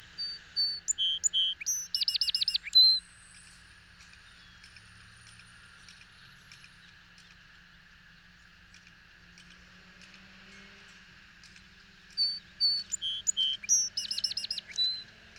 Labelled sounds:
Song Sparrow (Melospiza melodia)
- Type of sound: song
- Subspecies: mexicana
- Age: adult
- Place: Iztapalapa (near Ciudad de México), Ciudad de México, Mexico
- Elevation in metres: 2200
- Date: 2021-01-27 09:00